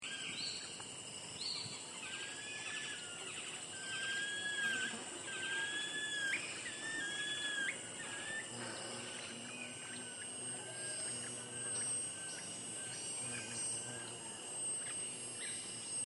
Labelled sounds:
Long-billed Woodcreeper (Nasica longirostris)
- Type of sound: song
- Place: Cristalino Jungle Lodge, MT, Brazil
- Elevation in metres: 260
- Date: 2011-10-13 07:55